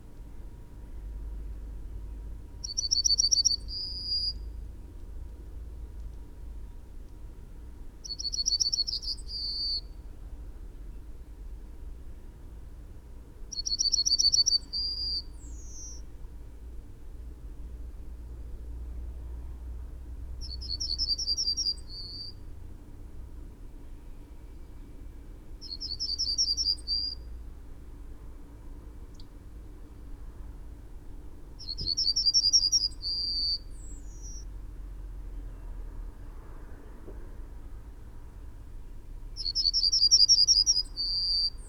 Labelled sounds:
Yellowhammer (Emberiza citrinella)
- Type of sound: call, song
- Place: Ryedale District (near Helperthorpe), North Yorkshire, England, United Kingdom
- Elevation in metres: 80
- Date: 2014-03-02 09:08